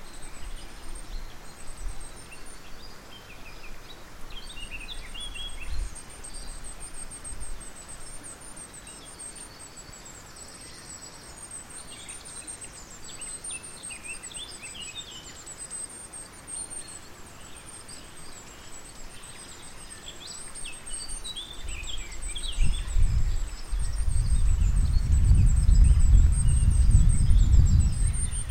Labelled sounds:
Willow Tit (Poecile montanus)